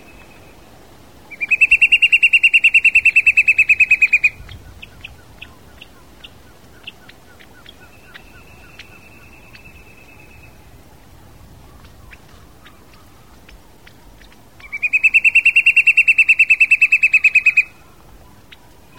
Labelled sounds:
East Amazonian Fire-eye (Pyriglena leuconota)
- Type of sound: Song